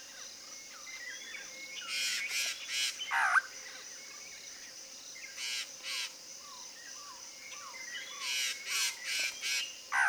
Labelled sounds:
Collared Palm Thrush (Cichladusa arquata)
- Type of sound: song